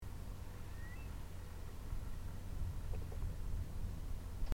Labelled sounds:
Eurasian Curlew (Numenius arquata)
- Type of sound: flight call
- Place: Herford, Mozartstraße (near Herford), Detmold, Nordrhein-Westfalen, Germany
- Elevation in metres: 100
- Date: 2022-08-20 02:00